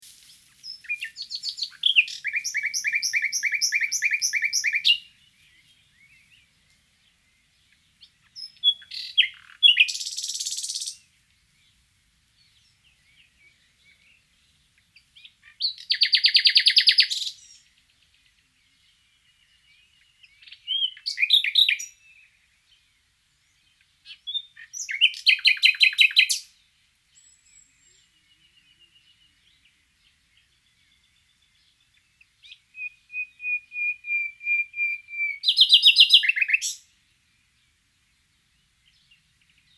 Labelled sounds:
Common Nightingale (Luscinia megarhynchos)
- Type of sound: song
- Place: La Croix-de-Rozon, Genève, Genève, Switzerland
- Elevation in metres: 460
- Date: 2016-06-08 11:20
- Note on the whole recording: The trebles are up